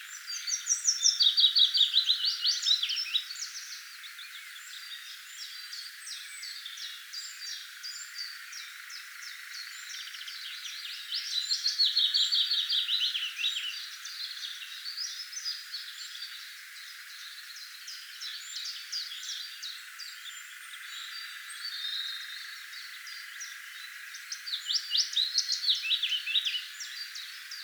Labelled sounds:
Willow Warbler (Phylloscopus trochilus)
- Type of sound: song
- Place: Westbroek, De Bilt, Utrecht, Netherlands
- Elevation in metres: 0
- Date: 2017-04-01 12:51